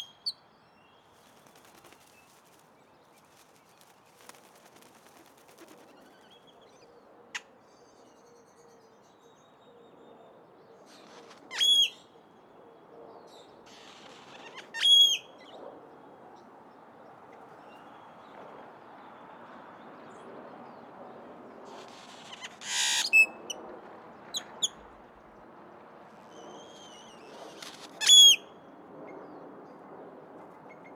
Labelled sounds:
Great-tailed Grackle (Quiscalus mexicanus)